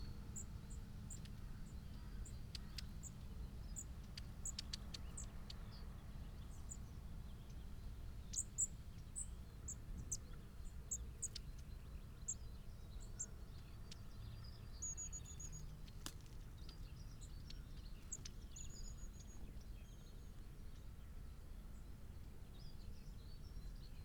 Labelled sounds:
Long-tailed Tit (Aegithalos caudatus)
- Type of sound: call, flight call
- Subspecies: rosaceus
- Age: adult
- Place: Ryedale District, (near West Lutton), North Yorkshire, England, United Kingdom
- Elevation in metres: 100
- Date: 2021-03-21 08:03
- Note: Long-tailed tit call ... dpa 4060s in parabolic to MixPre3 ... not edited ... background noise